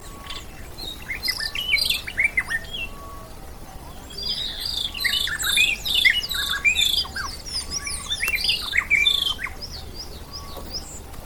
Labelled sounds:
White-browed Robin-Chat (Cossypha heuglini)
- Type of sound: song
- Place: Kerio View, Kenya
- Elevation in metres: 2350
- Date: 2010-09-08